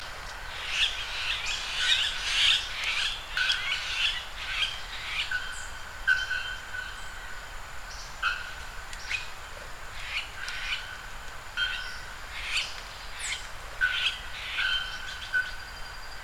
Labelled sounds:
Yellow-fronted Woodpecker (Melanerpes flavifrons)
- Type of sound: call
- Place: Ubatuba - Fazenda Capricornio, Sao Paulo, Brazil
- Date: 2004-08-14 08:30
- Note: ID certainty 100%. (Archiv. tape 336 side B track 3 seq. C)